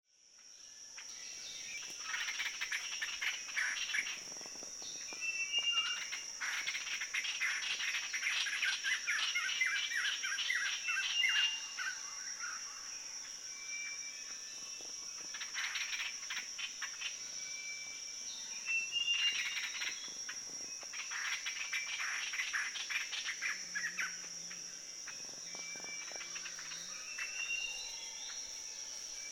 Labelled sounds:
Cabanis's Greenbul (Phyllastrephus cabanisi)
- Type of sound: call, song
- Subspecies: sucosus
- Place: KEEP Bandas, Kakamega Forest, Kenya
- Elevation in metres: 1600
- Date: 2012-02-28 08:00